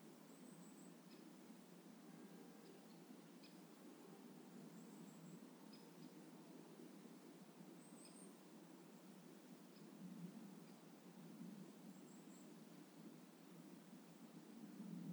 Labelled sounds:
Goldcrest (Regulus regulus)
- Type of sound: call